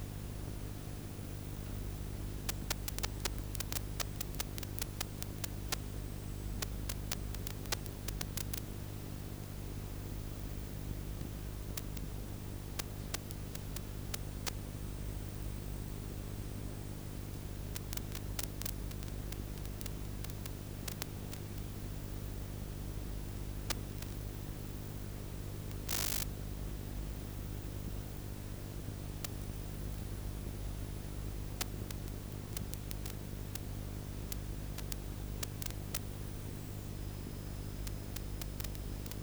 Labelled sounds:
Conocephalus kisi
- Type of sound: calling song
- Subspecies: kisi
- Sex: male
- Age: adult
- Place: Preveza, Neochori near Nikopolis, Greece
- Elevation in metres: 2
- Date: 1986-08-01
- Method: studio recording
- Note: Filename: coki8615_125.wav; light: position-detection lamp; tape no.: R86-6; oder CH0138-9; Rivalengesang